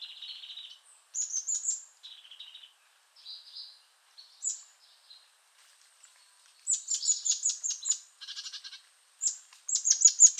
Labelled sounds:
Bridled Titmouse (Baeolophus wollweberi)